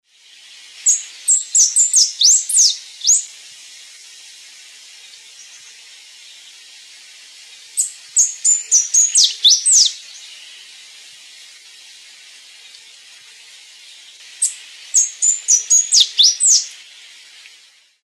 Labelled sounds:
Orange-headed Tanager (Thlypopsis sordida)
- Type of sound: song
- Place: Laguna Ibera, Corrientes, Argentina
- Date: 1999-09-26